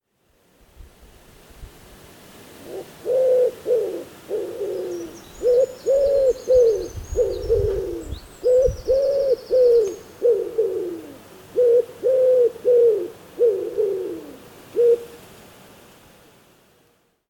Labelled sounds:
Common Wood Pigeon (Columba palumbus)
- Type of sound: song
- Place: Isle of Wight (near Ventnor), Isle of Wight, England, United Kingdom
- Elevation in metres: 120
- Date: 2020-05-09 05:25